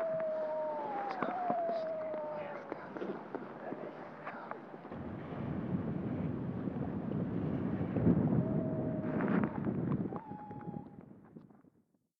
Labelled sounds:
Zino's Petrel (Pterodroma madeira)